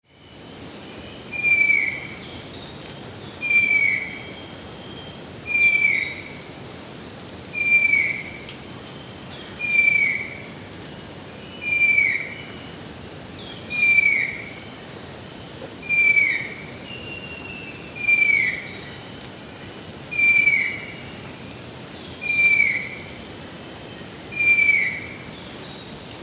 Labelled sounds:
Rufous-crowned Antpitta (Pittasoma rufopileatum)
- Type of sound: song
- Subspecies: rufopileatum
- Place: Esmeraldas: right bank Rio Santiago, above Estero Pote 7 km E Playa de Oro, Ecuador
- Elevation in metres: 150
- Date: 2000-01-08